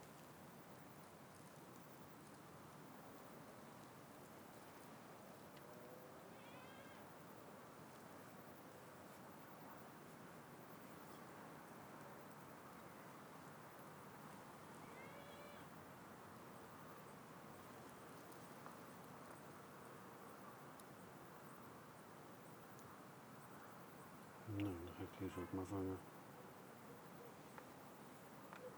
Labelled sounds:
Platycleis intermedia
- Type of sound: calling song